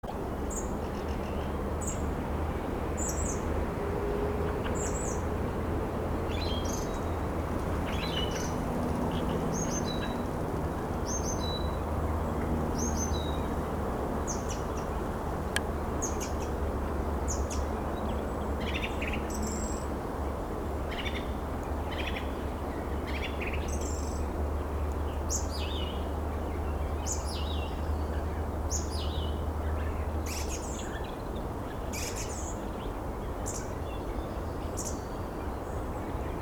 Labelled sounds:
Song Thrush (Turdus philomelos)
- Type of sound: song
- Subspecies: philomelos
- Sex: male
- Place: Cheboksary, gorod Cheboksary, Республика Чувашская - Чувашия, Russian Federation
- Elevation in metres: 190
- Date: 2015-04-16 10:00